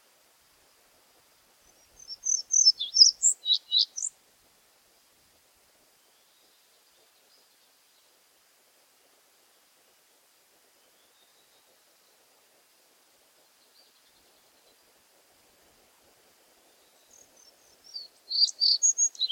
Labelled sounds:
Semicollared Flycatcher (Ficedula semitorquata)
- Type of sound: song